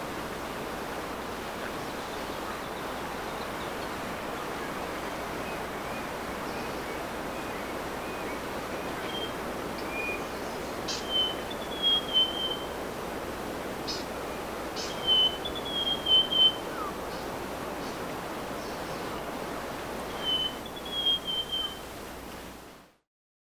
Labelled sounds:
Rusty Mouse-warbler (Origma murina)